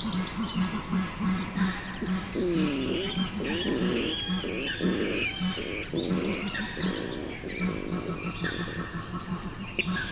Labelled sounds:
Water Rail (Rallus aquaticus)